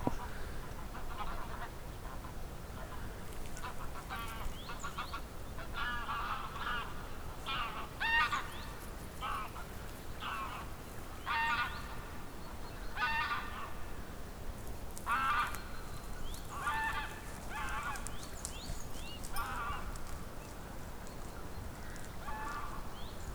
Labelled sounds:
Greylag Goose (Anser anser)
- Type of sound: call, flight call
- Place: Bratislava, Bratislava IV, Bratislava Region, Slovakia
- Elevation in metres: 140
- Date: 2024-01-01 10:00
- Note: a small group of geese were flying over the river, clear sky, no wind, +5 degrees Celsius, high-passed